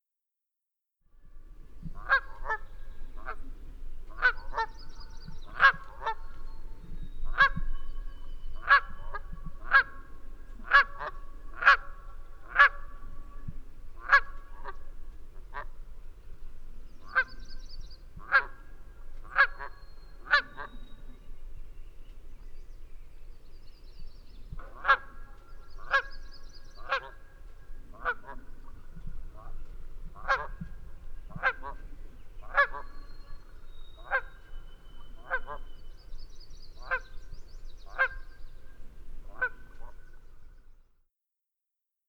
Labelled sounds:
Canada Goose (Branta canadensis)
- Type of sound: call
- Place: Fraser-Fort George F, Fraser-Fort George, British Columbia, Canada
- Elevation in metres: 600
- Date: 2018-05-13 08:30
- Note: Pair of geese - calling while swimming in the water